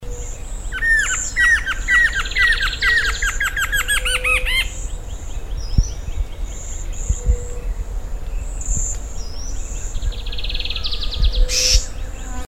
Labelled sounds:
Black-crested Antshrike (Sakesphorus canadensis)
- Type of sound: call
- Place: Albania (Guajira), Colombia
- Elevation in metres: 400
- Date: 2005-06-15 08:00